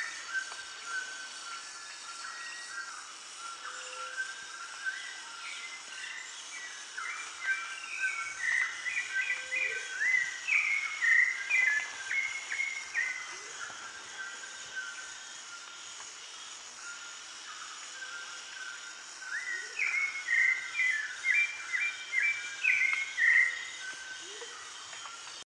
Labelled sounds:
Hauxwell's Thrush (Turdus hauxwelli)
- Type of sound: song